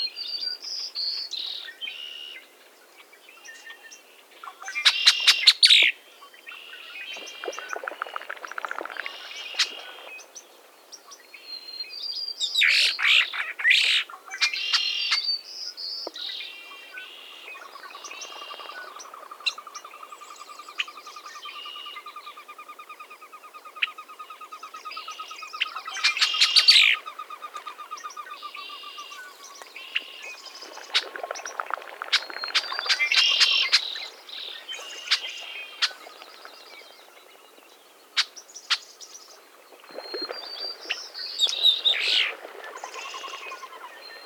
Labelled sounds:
Red-winged Blackbird (Agelaius phoeniceus)
- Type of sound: call